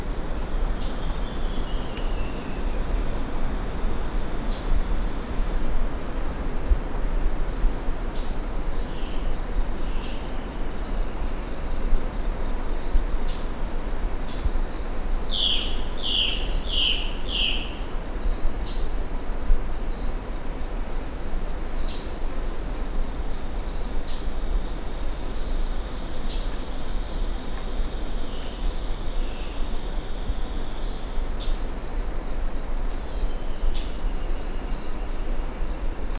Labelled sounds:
Rufous Gnateater (Conopophaga lineata)
- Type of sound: call
- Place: Macarani, Bahia, Brazil
- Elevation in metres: 320
- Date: 2016-10-01 17:30